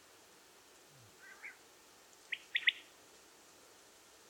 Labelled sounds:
Common Quail (Coturnix coturnix)
- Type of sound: nocturnal flight call
- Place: Coulaines, Sarthe, Pays de la Loire, France
- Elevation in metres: 50
- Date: 2020-04-25 02:00